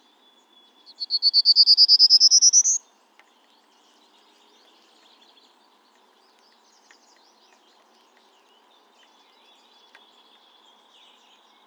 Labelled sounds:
Prairie Warbler (Setophaga discolor)
- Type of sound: song